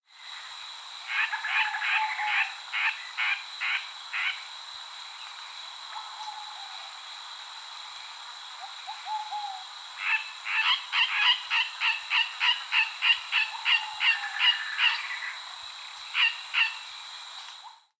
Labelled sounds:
Sulphur-bellied Tyrant-Manakin (Neopelma sulphureiventer)
- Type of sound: song
- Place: Quebrada Upaquihua, San Martín, Peru
- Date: 2008-01-02 11:00
- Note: ID certainty 100%. (Archiv. tape 525 side A track 76 seq. A)